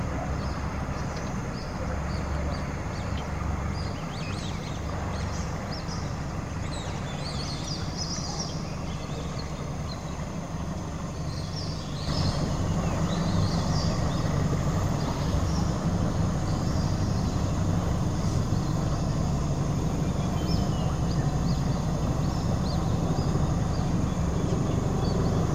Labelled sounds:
Spotted Whistling Duck (Dendrocygna guttata)
- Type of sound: flight call
- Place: Lake Murray, Middle Fly, Western Province, Papua New Guinea
- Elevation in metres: 40
- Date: 2017-09-25 07:00
- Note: Small flock recorded from boat in tie-channel